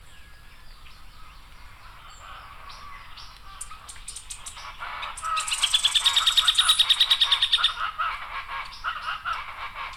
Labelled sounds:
Little Woodpecker (Veniliornis passerinus)
- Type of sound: ID certainty 90%. (Archiv. tape 378 side A track 13 seq. B)